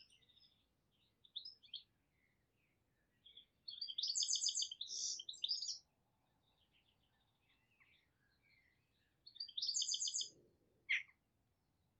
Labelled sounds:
European Goldfinch (Carduelis carduelis)
- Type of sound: song
- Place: Ubley Church (near Ubley), Bath and North East Somerset, England, United Kingdom
- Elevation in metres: 60
- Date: 2023-05-17 06:34
- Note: Morning. Lots of other birds singing (Robin, Jackdaw's) - isolated Goldfinch. Confirmed species through Birdnet